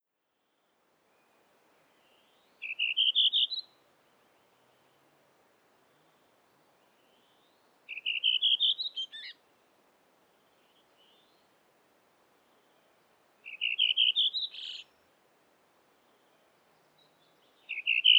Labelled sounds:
Redwing (Turdus iliacus)
- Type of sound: alarm call, song
- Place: Aiaste, Kanepi Parish, Põlva maakond, Estonia
- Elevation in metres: 190
- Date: 2021-04-03 12:30
- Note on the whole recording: FIrst song, then few alarm calls. HPF, NR